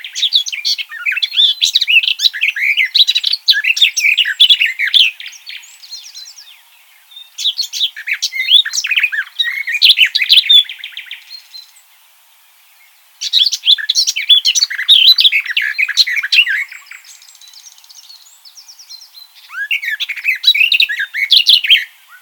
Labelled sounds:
Garden Warbler (Sylvia borin)
- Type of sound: song